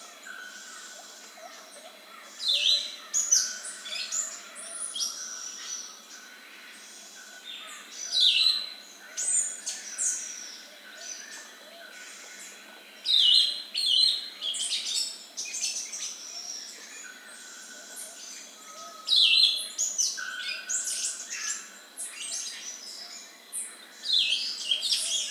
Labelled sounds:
Yellow-legged Thrush (Turdus flavipes)
- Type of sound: song